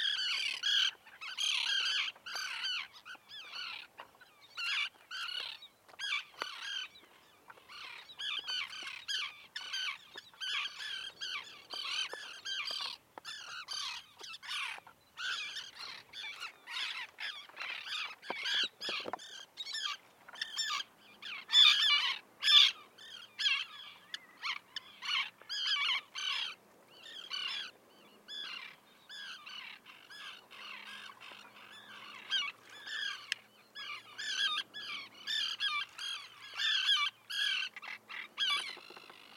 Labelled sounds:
White-cheeked Tern (Sterna repressa)
- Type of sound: flight call